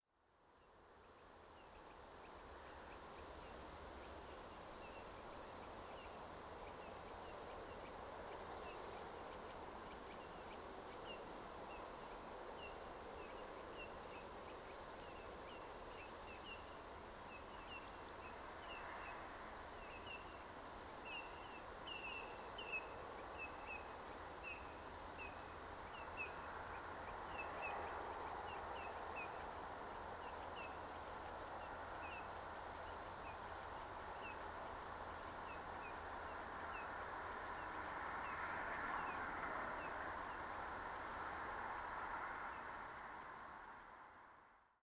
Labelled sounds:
Eurasian Bullfinch (Pyrrhula pyrrhula)
- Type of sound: call, flight call
- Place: Hällögern; Västerbotten, Sweden
- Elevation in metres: 0
- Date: 2022-10-26 08:00